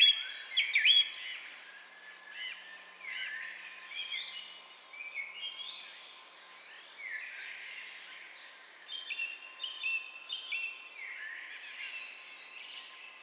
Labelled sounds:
Song Thrush (Turdus philomelos)
- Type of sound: song